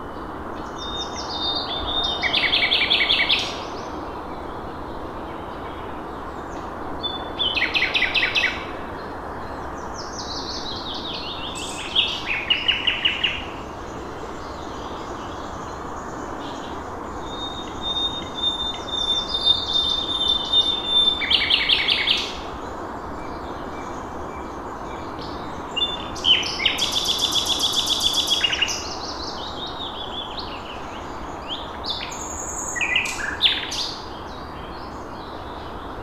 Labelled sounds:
Common Nightingale (Luscinia megarhynchos)
- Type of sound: song